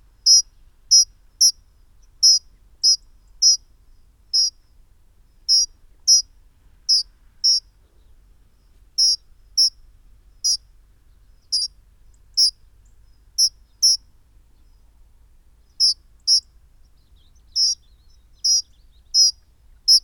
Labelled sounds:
Dunnock (Prunella modularis)
- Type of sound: call